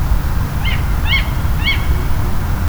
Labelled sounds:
Tawny Owl (Strix aluco)
- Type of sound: call
- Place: Caen, Calvados, Normandie, France
- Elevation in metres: 40
- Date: 2020-08-29 22:45